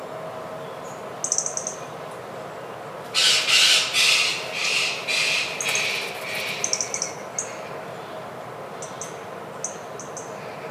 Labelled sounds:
Rose-ringed Parakeet (Psittacula krameri)
- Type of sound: alarm call, flight call
- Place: Montpellier, Hérault, Occitanie, France
- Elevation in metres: 40
- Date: 2023-12-26 09:36